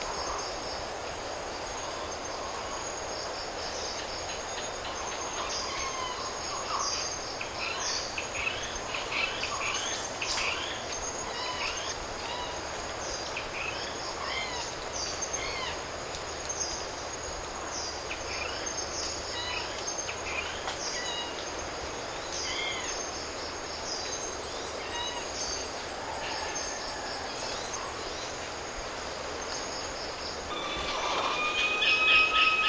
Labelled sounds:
Philippine Megapode (Megapodius cumingii)
- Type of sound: call, song
- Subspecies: cumingii
- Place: Mantanani Resort, Pulau Mantanani Besar, Sabah, Borneo, Malaysia
- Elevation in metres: 20
- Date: 2013-08-27 07:30
- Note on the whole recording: Several foraging calls at the beginning then the long whining song